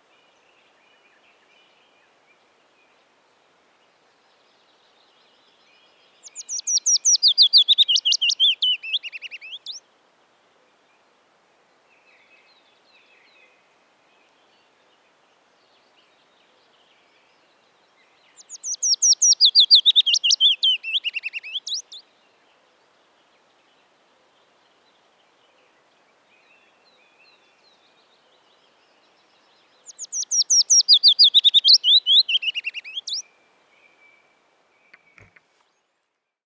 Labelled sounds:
Willow Warbler (Phylloscopus trochilus)
- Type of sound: song